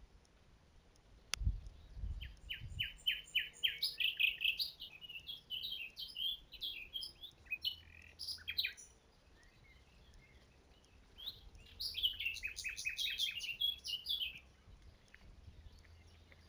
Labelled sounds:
Common Nightingale (Luscinia megarhynchos)
- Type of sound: song